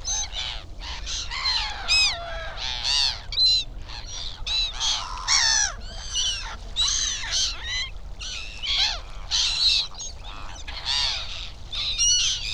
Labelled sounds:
Black-headed Gull (Chroicocephalus ridibundus)
- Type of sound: Different vocalizations